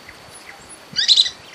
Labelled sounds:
Mouse-colored Tyrannulet (Phaeomyias murina)
- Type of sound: song
- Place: Sítio Pau Preto, Potengi-CE, Ceará, Brazil
- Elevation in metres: 550
- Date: 2019-01-05 10:56